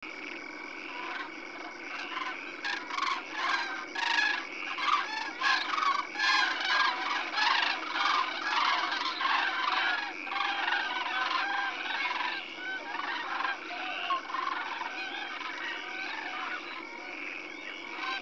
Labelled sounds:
Common Crane (Grus grus)
- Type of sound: flight call
- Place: Oued Massa, Morocco
- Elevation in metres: 20
- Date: 2000-03-02 17:30
- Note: dortoir